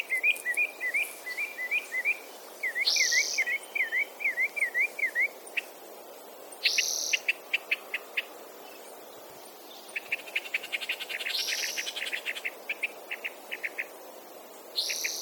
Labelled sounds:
Northern Mockingbird (Mimus polyglottos)
- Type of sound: song